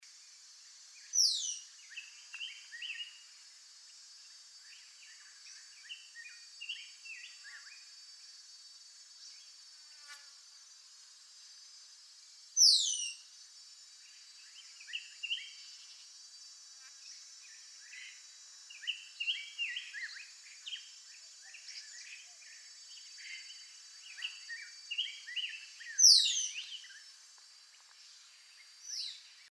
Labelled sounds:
Rose-throated Becard (Pachyramphus aglaiae)
- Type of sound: call
- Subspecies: albiventris
- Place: Minas Nuevas, Álamos, Sonora, Mexico
- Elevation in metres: 500
- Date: 2018-07-20 07:59